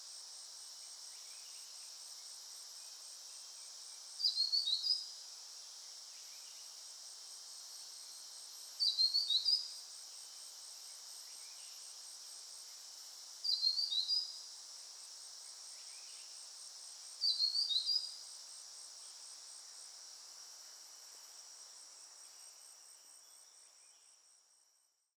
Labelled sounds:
Grey-headed Canary-flycatcher (Culicicapa ceylonensis)
- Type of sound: song